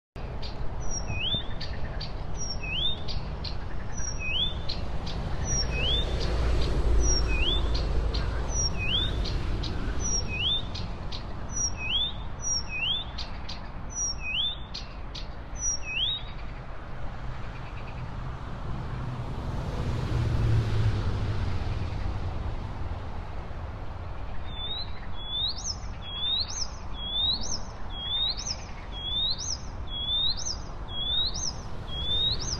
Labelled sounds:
Blyth's Reed Warbler (Acrocephalus dumetorum)
- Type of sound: song
- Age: adult
- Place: Waddinxveen, Waddinxveen, Zuid-Holland, Netherlands
- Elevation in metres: 0
- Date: 2021-06-16 05:15